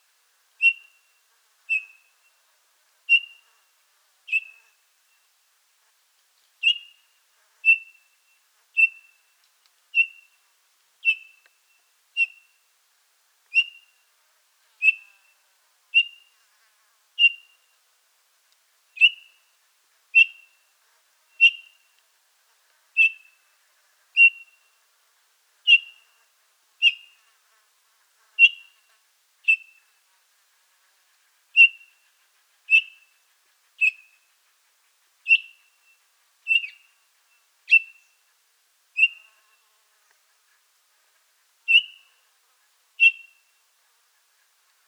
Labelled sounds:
Townsend's Solitaire (Myadestes townsendi)